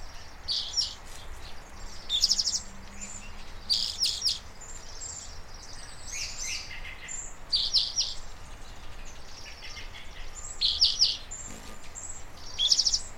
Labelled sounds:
Spotted Towhee (Pipilo maculatus)
- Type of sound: jumbled song